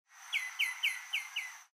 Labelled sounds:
White-winged Becard (Pachyramphus polychopterus)
- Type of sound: song
- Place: La Pedregoza, Puerto Carreño, Vichada, Colombia
- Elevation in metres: 60
- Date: 2013-01-09 05:52